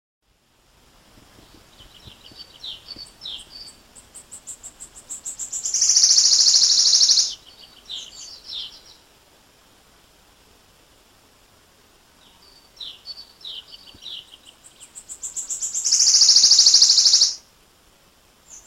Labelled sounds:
Wood Warbler (Phylloscopus sibilatrix)
- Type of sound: call, song
- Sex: male
- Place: Kozi moghili, Strelcha, Pazardzhik Province, Bulgaria
- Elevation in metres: 650
- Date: 2015-05-27 09:40